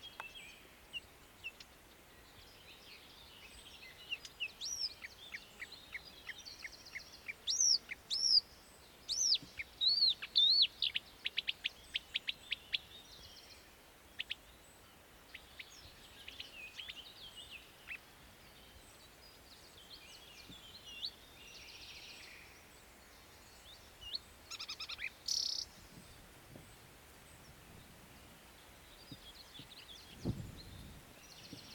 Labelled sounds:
Marsh Warbler (Acrocephalus palustris)
- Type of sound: song